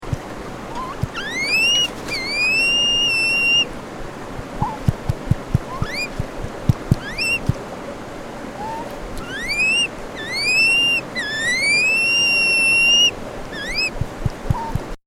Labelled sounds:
Great Curassow (Crax rubra)
- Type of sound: call?
- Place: los tuxtlas Veracruz, Mexico
- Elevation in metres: 900
- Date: 2010-12-19
- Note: in captivity